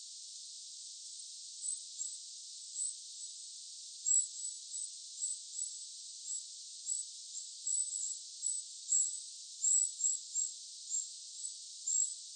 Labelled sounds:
Goldcrest (Regulus regulus)
- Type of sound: call